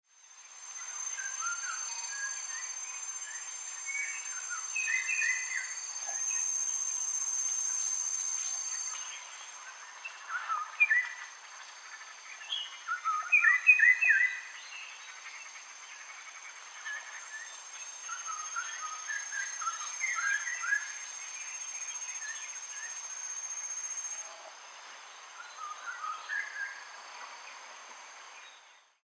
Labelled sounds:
Rwenzori Hill Babbler (Sylvia atriceps)
- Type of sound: song
- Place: Mubwindi trail, Ruhija, Bwindi Impenetrable Forest, Uganda
- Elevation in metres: 2200
- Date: 2015-02-27 14:01